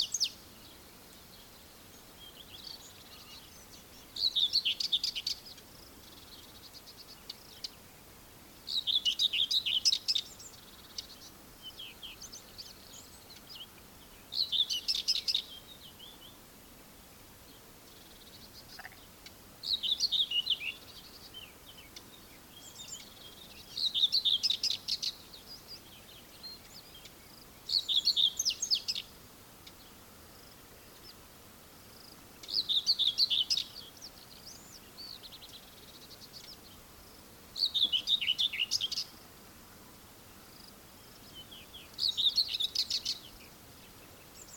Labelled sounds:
Common Whitethroat (Curruca communis)
- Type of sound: song